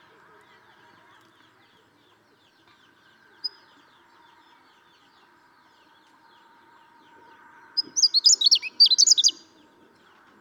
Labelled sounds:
Souimanga Sunbird (Cinnyris sovimanga)
- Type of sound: song